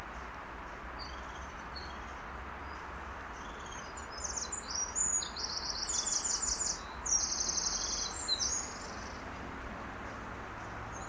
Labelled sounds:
Eurasian Wren (Troglodytes troglodytes)
- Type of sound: song
- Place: Imediações do Quartel Militar de Braga (near Braga), Braga, Portugal
- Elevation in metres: 190
- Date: 2024-04-09 10:15